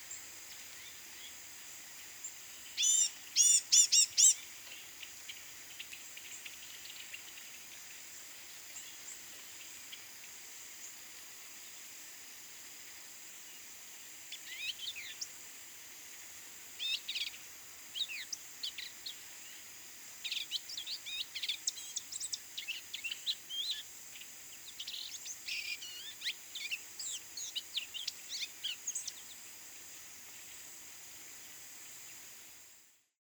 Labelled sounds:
Blue-grey Gnatcatcher (Polioptila caerulea)